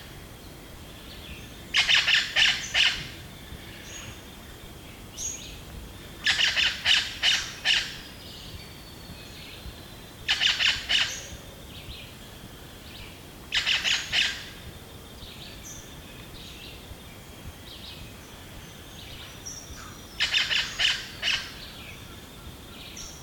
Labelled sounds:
Scaly-headed Parrot (Pionus maximiliani)
- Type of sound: song